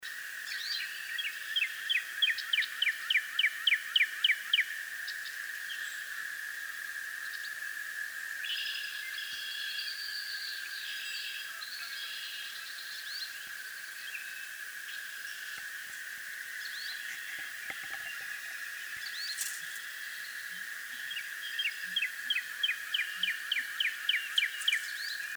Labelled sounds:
Northern Cardinal (Cardinalis cardinalis)
- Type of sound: song
- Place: Stony Creek Metropark, Macomb County, Michigan, United States
- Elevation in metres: 240
- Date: 2016-05-07 18:00